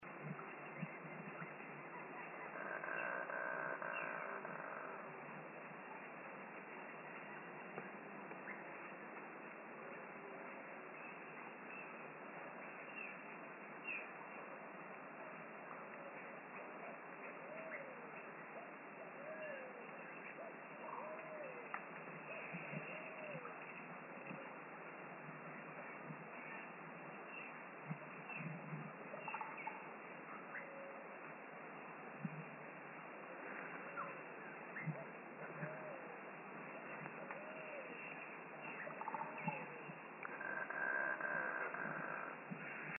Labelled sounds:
Anhinga (Anhinga anhinga)
- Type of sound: call
- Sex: male
- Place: Bosque Ripario Rio Bodoquero - Vd San Jorge; Morelia, Caquetá, Colombia
- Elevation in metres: 240
- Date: 2021-11-21 10:00